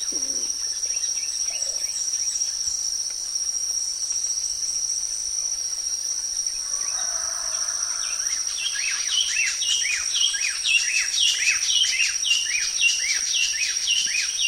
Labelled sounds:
Brown Tit-Babbler (Macronus striaticeps)
- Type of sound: call